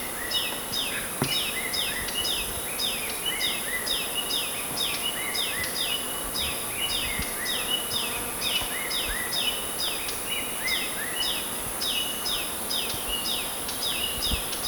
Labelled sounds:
Rufous-winged Sunbird (Cinnyris rufipennis)
- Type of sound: call
- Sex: male
- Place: Vikongwa camp and general area, Ndundulu, Udzungwa Mts, Tanzania
- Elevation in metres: 1380
- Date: 2018-11-04 13:02
- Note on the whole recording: Volume increase applied using Audacity. Also, have cut noise away. Feeding on nectar in flowers in canopy of Bersama abyssinica